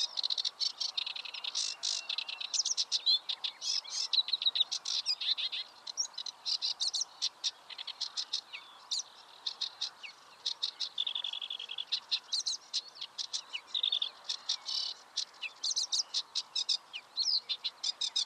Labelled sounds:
Sedge Warbler (Acrocephalus schoenobaenus)
- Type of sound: song